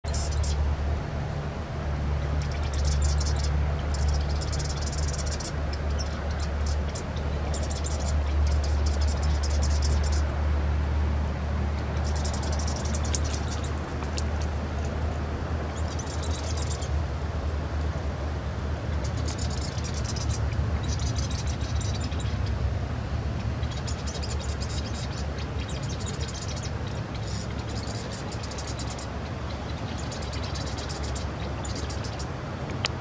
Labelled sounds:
Marsh Wren (Cistothorus palustris)
- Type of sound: alarm call
- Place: Arteaga, Arteaga, Coahuila de Zaragoza, Mexico
- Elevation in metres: 1800
- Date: 2018-03-12 12:00
- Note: Sound extracted from video. Bird seen. When first started with a shy "cheeps", when the bird saw me, did this sound, wich I guess is the alarm call. Recorded in a shrubby stream